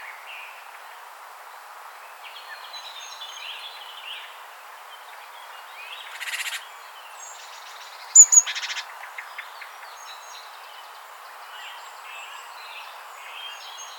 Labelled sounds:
Great Tit (Parus major)
- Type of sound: call